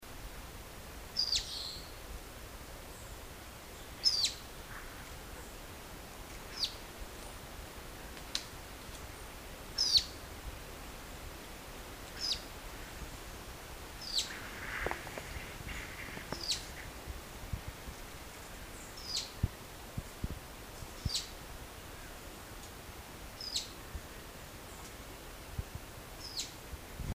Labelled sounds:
Grey-bellied Spinetail (Synallaxis cinerascens)
- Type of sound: call
- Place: Caraça Sanctuary Private Reserve, Catas Altas, Minas Gerais, Brazil
- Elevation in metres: 1300
- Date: 2015-08-09 15:30